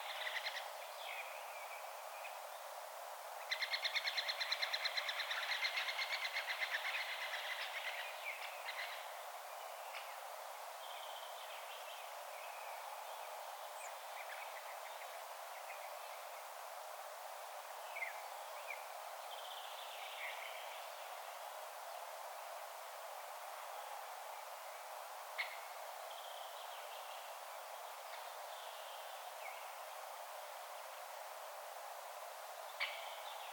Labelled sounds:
Great Spotted Woodpecker (Dendrocopos major)
- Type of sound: call